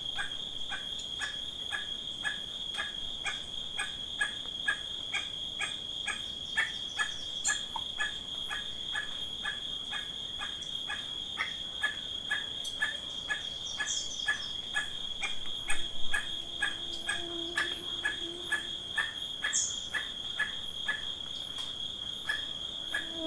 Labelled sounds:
Emerald Toucanet (Aulacorhynchus prasinus)